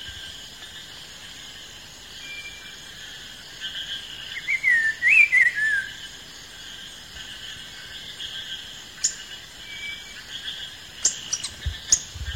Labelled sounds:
Slate-colored Grosbeak (Saltator grossus)